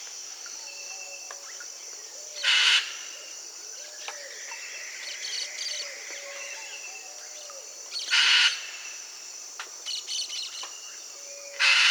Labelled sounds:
Chestnut-fronted Macaw (Ara severus)
- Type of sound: call, flight call
- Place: Sani Lodge, Sucumbíos, Ecuador
- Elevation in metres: 240
- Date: 2019-05-10 07:00